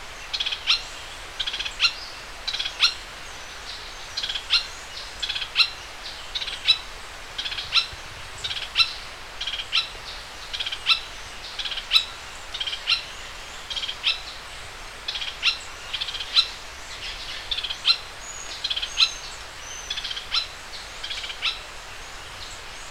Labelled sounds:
Rufous-capped Spinetail (Synallaxis ruficapilla)
- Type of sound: song